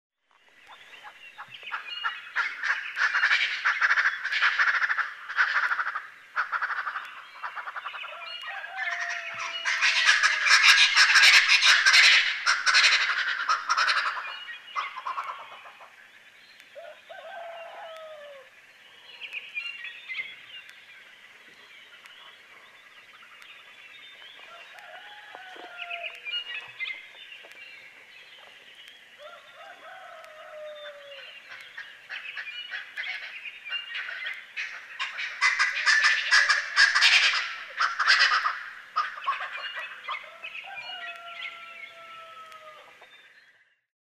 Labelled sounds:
Red-billed Spurfowl (Pternistis adspersus)
- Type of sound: song
- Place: Roy's Rest Camp, Namibia
- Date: 2016-11-22 5:00